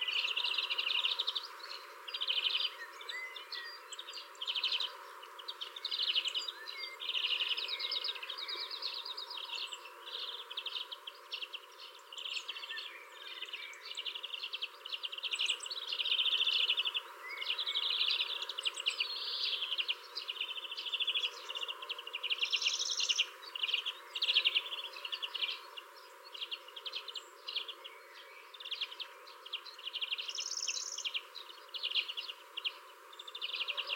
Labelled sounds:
European Greenfinch (Chloris chloris)